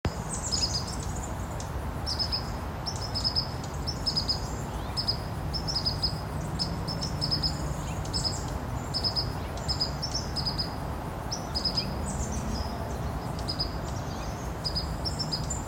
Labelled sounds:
Pygmy Nuthatch (Sitta pygmaea)
- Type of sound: call
- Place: DeLaveaga Park (near Santa Cruz), Santa Cruz County, California, United States
- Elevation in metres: 80
- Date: 2020-07-22 18:56